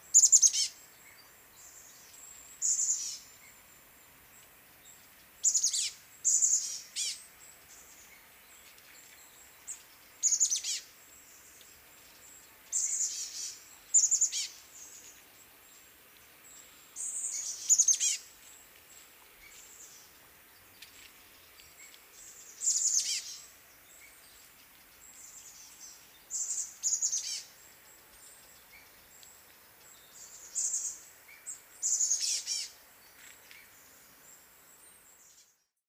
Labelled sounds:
Chestnut-backed Chickadee (Poecile rufescens)
- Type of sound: call